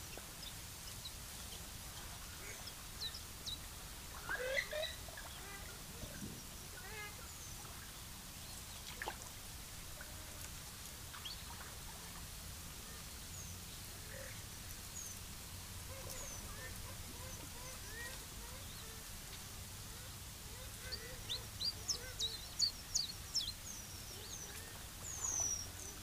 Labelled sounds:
Common Chiffchaff (Phylloscopus collybita)